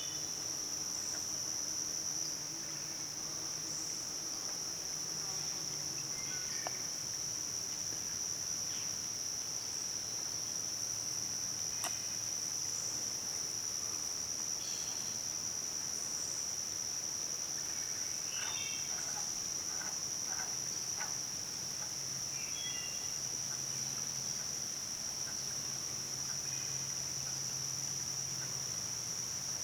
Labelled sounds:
Bronze Frog (Aquarana clamitans)